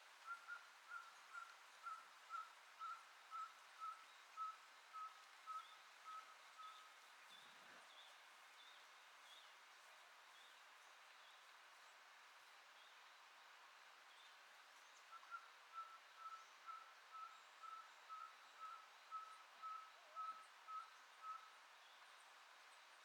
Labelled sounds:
Subtropical Pygmy Owl (Glaucidium parkeri)
- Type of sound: song